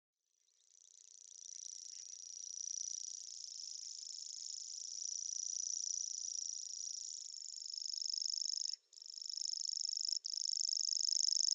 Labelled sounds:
Common Grasshopper Warbler (Locustella naevia)
- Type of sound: song
- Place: Cabu Negru, Asturies, Spain
- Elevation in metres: 70
- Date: 2021-04-19 18:30